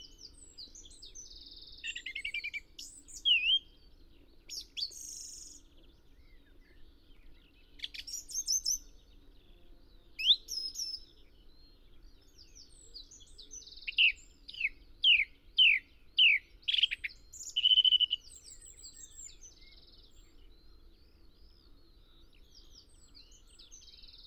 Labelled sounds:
Song Thrush (Turdus philomelos)
- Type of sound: song
- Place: Ryedale District (near West Heslerton), North Yorkshire, England, United Kingdom
- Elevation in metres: 150
- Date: 2017-06-08 05:51
- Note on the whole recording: Song thrush song ... not filtered ... parabolic ... early recordings using a Sound Devices MixPre 3 ... background noise